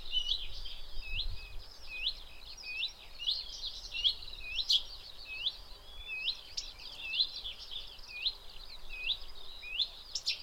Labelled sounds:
Marsh Warbler (Acrocephalus palustris)
- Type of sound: song